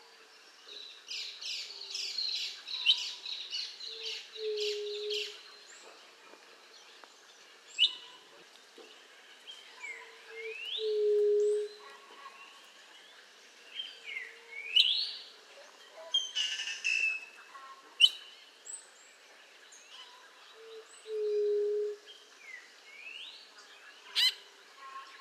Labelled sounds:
Streak-backed Oriole (Icterus pustulatus)